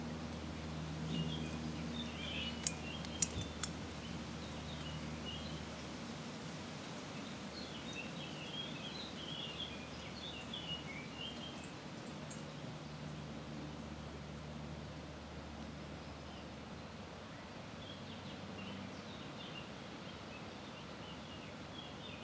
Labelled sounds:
Eurasian Golden Oriole (Oriolus oriolus)
- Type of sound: call
- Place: Bobingen / Schwettinger -in Bayern, Germany
- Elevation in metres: 516
- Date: 2019-06-30 19:00